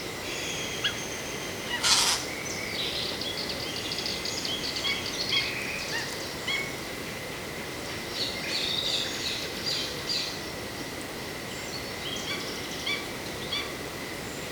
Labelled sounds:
Eurasian Jay (Garrulus glandarius)
- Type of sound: call, song
- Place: Vila Nova de Cacela (near Tavira), Vila Real de Santo António, Faro, Portugal
- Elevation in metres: 0
- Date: 2019-05-04 20:24